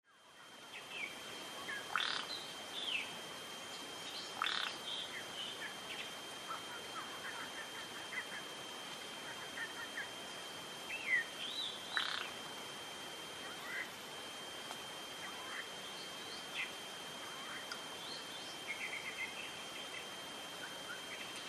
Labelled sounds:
Croaking Ground Dove (Columbina cruziana)
- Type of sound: song
- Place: Reserva Natural La Ceiba (Zapotillo - Loja) El Oro de Pilares, Ecuador
- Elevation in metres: 380
- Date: 2015-08-05 11:00